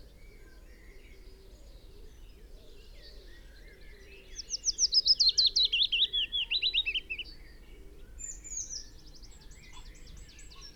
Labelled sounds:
Willow Warbler (Phylloscopus trochilus)
- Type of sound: song